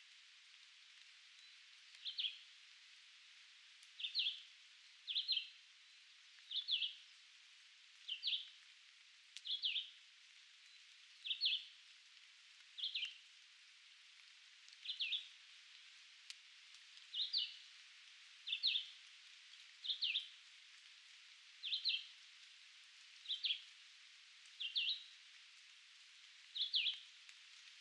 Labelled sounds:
Red-eyed Vireo (Vireo olivaceus)
- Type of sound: song